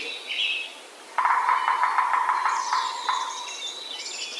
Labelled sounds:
Red-naped Sapsucker (Sphyrapicus nuchalis)
- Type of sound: drumming
- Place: Twin Springs Forest Camp, Lake County, Oregon, United States
- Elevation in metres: 2000
- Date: 2019-05-29 06:00
- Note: Bird unseen in a grove of Aspen trees